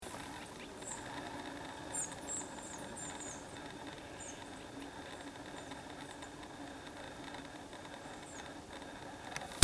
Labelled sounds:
Hawfinch (Coccothraustes coccothraustes)
- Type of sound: flight call
- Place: Dalian, China
- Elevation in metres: 50
- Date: 2013-01-28 03:00